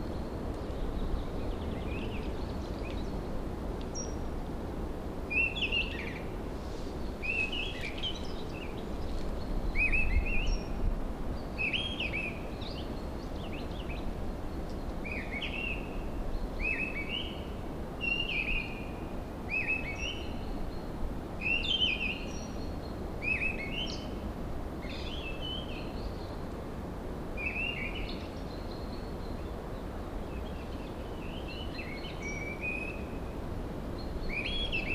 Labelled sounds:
Mistle Thrush (Turdus viscivorus)